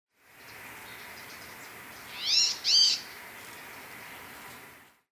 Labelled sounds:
Hutton's Vireo (Vireo huttoni)
- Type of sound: call
- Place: Bird and Butterfly Garden, Tijuana River Valley Regional Park, San Diego Co, California, United States
- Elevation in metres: 10
- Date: 2012-12-09 07:07